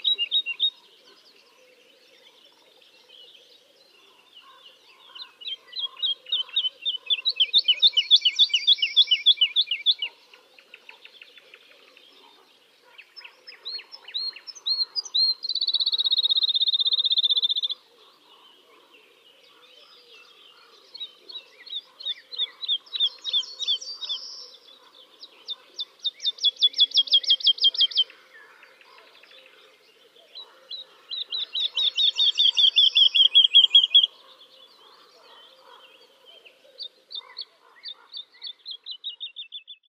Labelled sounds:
Woodlark (Lullula arborea)
- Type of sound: song